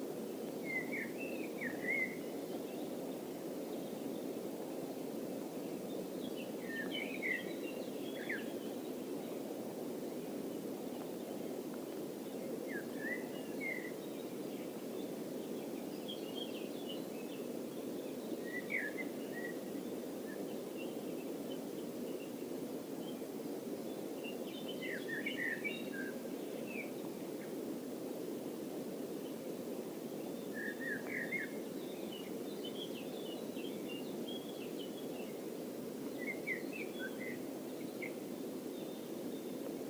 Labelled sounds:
Common Blackbird (Turdus merula)
- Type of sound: song